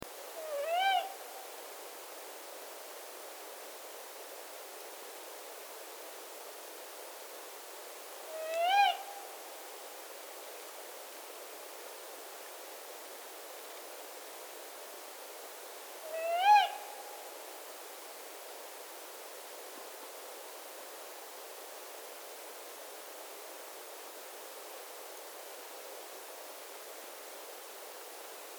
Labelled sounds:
Boreal Owl (Aegolius funereus)
- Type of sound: alarm call
- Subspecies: richardsoni
- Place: Grand Mesa, Mesa Co., Colorado, United States
- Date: 2007-04-13 23:55
- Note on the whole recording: spontaneously given alarm call